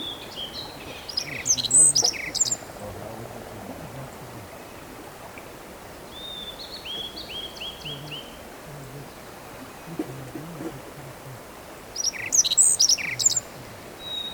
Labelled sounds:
Meadow Bunting (Emberiza cioides)
- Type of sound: song
- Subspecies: weigoldi
- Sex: male
- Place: Mikhaylovskiy rayon, Primorskiy kray, Russian Federation
- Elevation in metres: 260
- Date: 2015-04-28 09:00